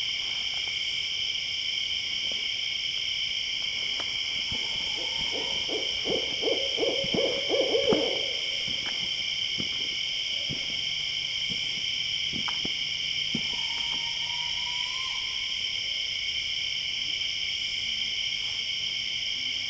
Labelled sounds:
Barred Owl (Strix varia)